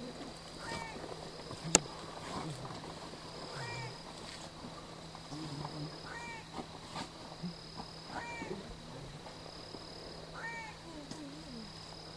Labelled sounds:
Blue Bird-of-paradise (Paradisaea rudolphi)